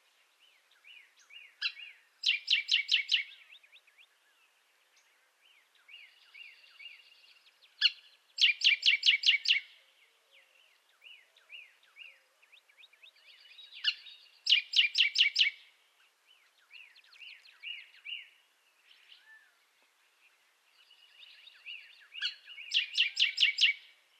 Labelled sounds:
Canyon Towhee (Melozone fusca)
- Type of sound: song